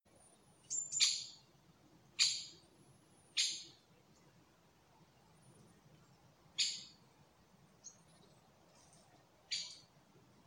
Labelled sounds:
Great Spotted Woodpecker (Dendrocopos major)
- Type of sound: call
- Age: adult
- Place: Kupina, Općina Oprisavci, Brodsko-posavska županija, Croatia
- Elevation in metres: 90
- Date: 2020-08-28 11:00